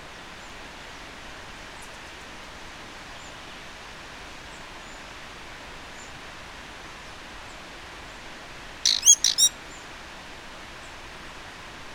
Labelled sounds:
Crested Ant Tanager (Habia cristata)
- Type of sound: call